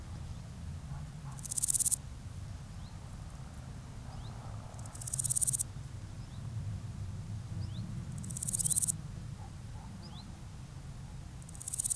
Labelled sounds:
Chrysochraon dispar
- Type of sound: calling song
- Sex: male
- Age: adult
- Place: Botshol, Netherlands
- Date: 1991-08-21